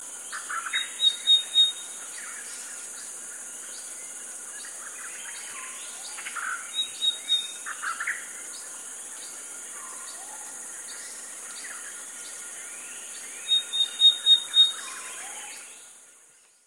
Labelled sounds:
Red-cheeked Wattle-eye (Platysteira blissetti)
- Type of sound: song
- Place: Forêt classée du Mont Tonkoui, Man, Montagnes District, Ivory Coast
- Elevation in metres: 1100
- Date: 2022-01-27 10:00